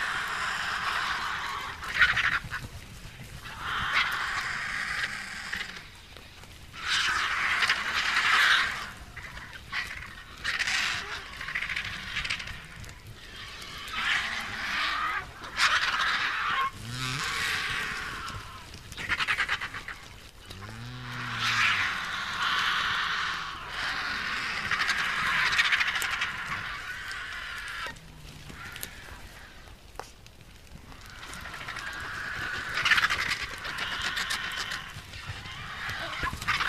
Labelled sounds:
Griffon Vulture (Gyps fulvus)
- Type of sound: call